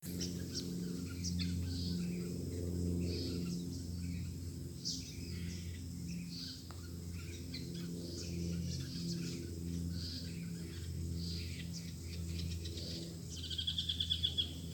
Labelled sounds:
Bar-breasted Honeyeater (Ramsayornis fasciatus)
- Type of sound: song
- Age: adult
- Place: Muirhead, City of Darwin, Northern Territory, Australia
- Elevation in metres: 20
- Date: 2021-12-08 07:52
- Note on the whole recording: song vocalisations given by birds foraging high up in eucalypt trees